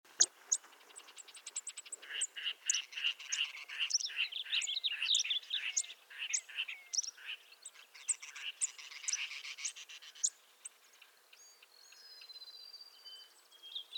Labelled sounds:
Botteri's Sparrow (Peucaea botterii)
- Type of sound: call, song
- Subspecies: arizonae
- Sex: male
- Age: adult
- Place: Rucker Canyon grasslands, Cochise County, Arizona, United States
- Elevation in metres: 1500
- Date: 2023-07-28 05:21
- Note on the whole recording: high-pitched call notes from a pair; interval shortened at 1:43, the good part following, more calls and then the start of song, but the bird took off; shortened at 2:20 for tentative song starts found in another recording at this spot